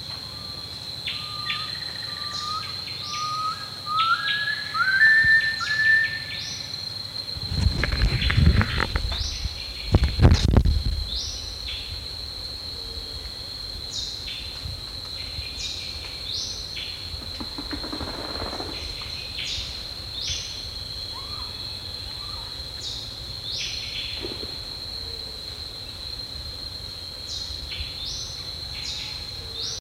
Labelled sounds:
Band-tailed Guan (Penelope argyrotis)
- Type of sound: song